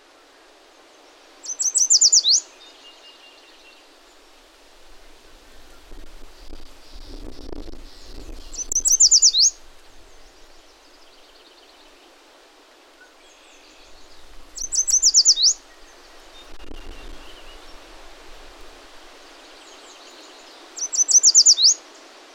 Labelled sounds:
American Yellow Warbler (Setophaga aestiva)